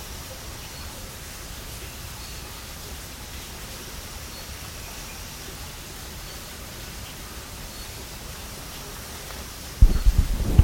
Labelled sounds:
Swinhoe's Pheasant (Lophura swinhoii)
- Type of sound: call